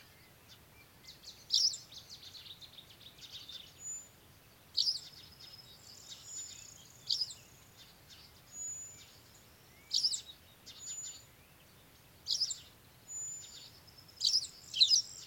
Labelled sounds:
Spanish Sparrow (Passer hispaniolensis)
- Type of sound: call
- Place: Vermiosa, Figueira de Castelo Rodrigo, Guarda, Portugal
- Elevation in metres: 700
- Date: 2019-04-08 07:00